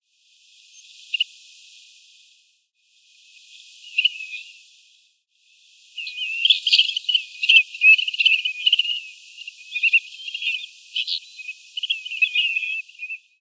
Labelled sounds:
Snow Bunting (Plectrophenax nivalis)
- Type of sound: call, flight call
- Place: Helmsand, Elpersbuettel, Dithmarschen, Germany
- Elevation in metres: 0
- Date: 2013-10-18 10:53
- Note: Six birds at the shore of the wadden sea. Longer pauses omitted. The calls while flying away disturbed by Grey Plovers calls